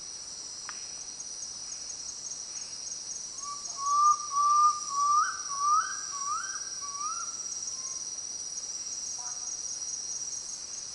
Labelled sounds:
Oriental Bay Owl (Phodilus badius)
- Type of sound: song